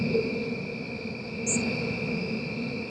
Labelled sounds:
Indigo Bunting (Passerina cyanea)
- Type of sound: nocturnal flight call
- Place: 3914 McKinley Street NW (Home 2022-Present), United States
- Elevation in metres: 100
- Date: 2023-10-01 22:08
- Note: Live monitoring